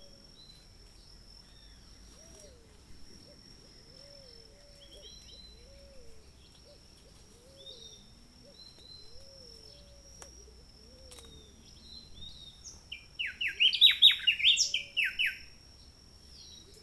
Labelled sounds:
Buff-breasted Wren (Cantorchilus leucotis)
- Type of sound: song